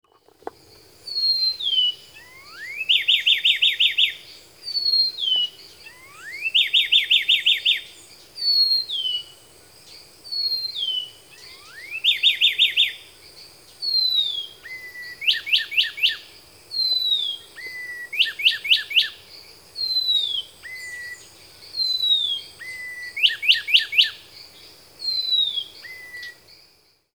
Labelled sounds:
Coraya Wren (Pheugopedius coraya)
- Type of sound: duet
- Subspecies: coraya
- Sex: female, male
- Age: adult
- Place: Manaus, Manaus, Amazonas, Brazil
- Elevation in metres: 70
- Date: 2021-04-04 18:49
- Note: A couple vocalizing after playback in a deep thicket in a old secondary terra firme forest border, very beautiful. Subspecies is assumed by location